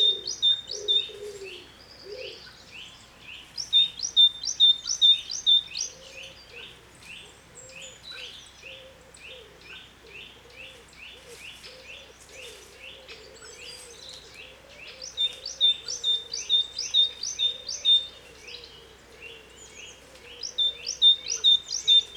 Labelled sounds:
Great Tit (Parus major)